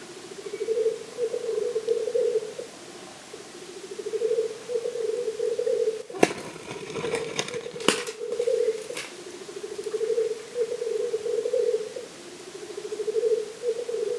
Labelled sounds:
Black Grouse (Lyrurus tetrix)
- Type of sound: song